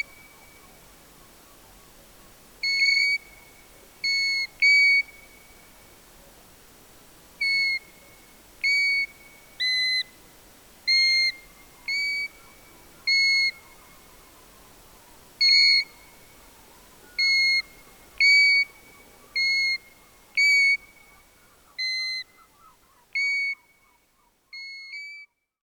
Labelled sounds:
European Golden Plover (Pluvialis apricaria)
- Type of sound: alarm call